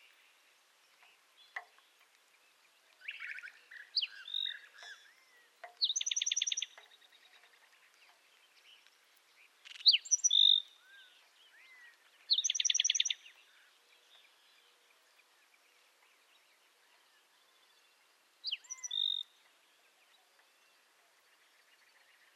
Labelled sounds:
Black-throated Sparrow (Amphispiza bilineata)
- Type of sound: song